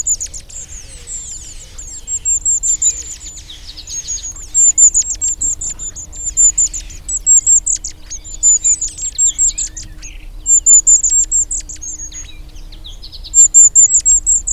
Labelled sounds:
Long-tailed Tit (Aegithalos caudatus)